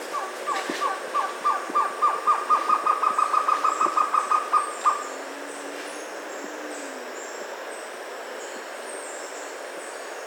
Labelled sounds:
Baird's Trogon (Trogon bairdii)
- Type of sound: song
- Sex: male
- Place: San Jose, Costa Rica
- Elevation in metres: 180
- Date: 2022-04-09 07:00